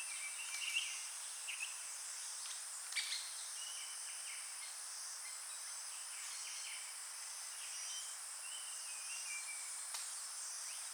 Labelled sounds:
Slender-billed Oriole (Oriolus tenuirostris)
- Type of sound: song